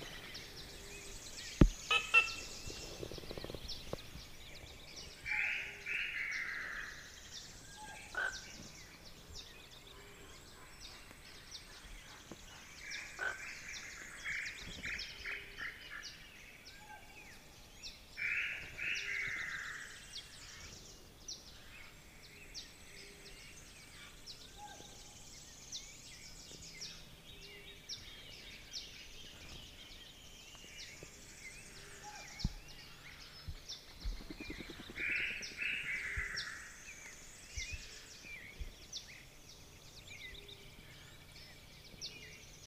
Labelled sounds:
Tataupa Tinamou (Crypturellus tataupa)
- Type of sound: song